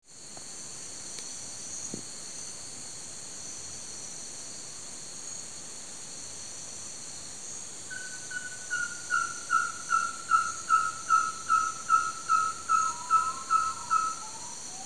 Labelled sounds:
Ferruginous Pygmy Owl (Glaucidium brasilianum)
- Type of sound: song
- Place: Puerto Asís, Puerto Asís, Putumayo, Colombia
- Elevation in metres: 260
- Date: 2019-09-12 02:30
- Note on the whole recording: Grabado cerca a una zona de madre vieja del Río Putmayo en la periferia del municipio